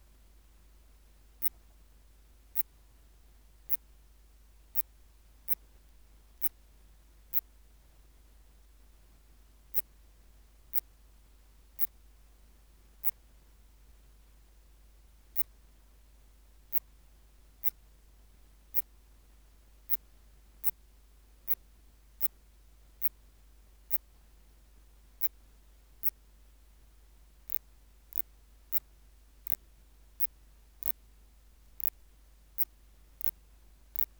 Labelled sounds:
Mediterranean Katydid (Phaneroptera nana)
- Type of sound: ? calling song